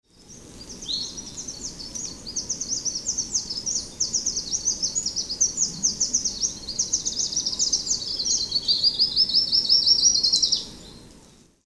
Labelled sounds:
Spectacled Whitestart (Myioborus melanocephalus)
- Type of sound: call
- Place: Machu Picchu, Cuzco, Peru
- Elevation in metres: 2000
- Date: 2011-11-06 6:00
- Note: Some Thraupidae